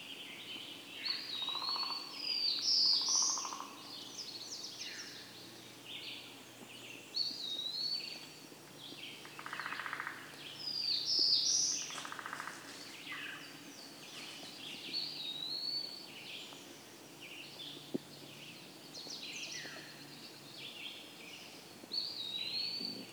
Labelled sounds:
Black-throated Blue Warbler (Setophaga caerulescens)